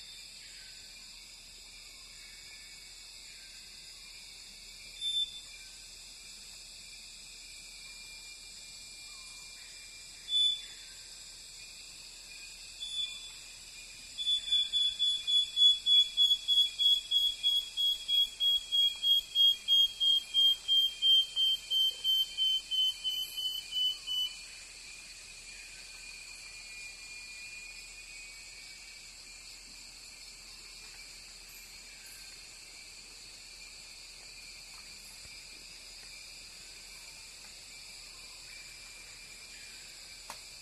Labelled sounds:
Wing-banded Wren (Microcerculus bambla)
- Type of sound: song